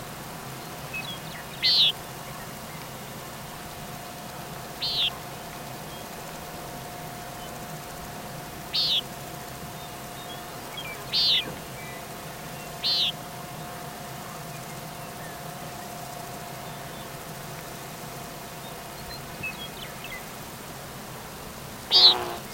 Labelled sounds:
Common Nighthawk (Chordeiles minor)
- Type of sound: call, wing booming
- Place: Sullivan's Bridge Rd, Glacier County, Montana, United States
- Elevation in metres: 1200
- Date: 2017-06-19 15:09